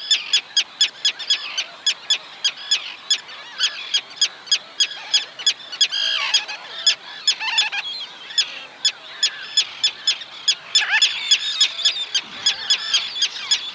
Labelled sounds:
Common Tern (Sterna hirundo)